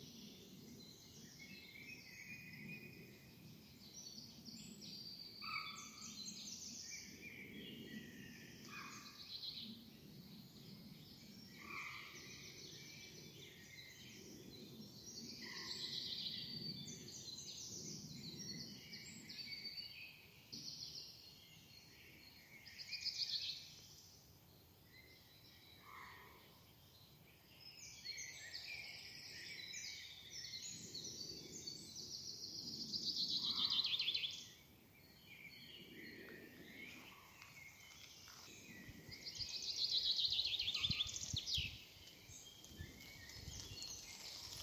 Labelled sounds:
Common Moorhen (Gallinula chloropus)